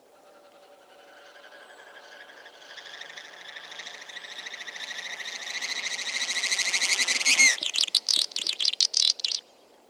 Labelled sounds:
Swinhoe's Snipe (Gallinago megala)
- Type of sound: flight call, song
- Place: Mirnoye, Turukhansky District, Krasnoyarsk Krai, Russian Federation
- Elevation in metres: 20
- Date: 2017-05-31 23:00